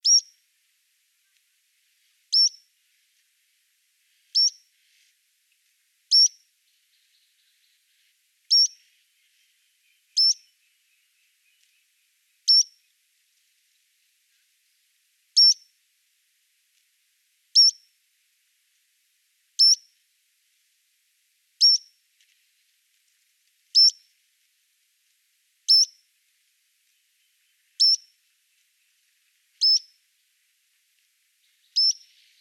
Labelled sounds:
White-chinned Thistletail (Asthenes fuliginosa)
- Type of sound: call
- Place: Huánuco: Bosque Unchog, Peru
- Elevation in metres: 3600
- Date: 2015-06-10 15:30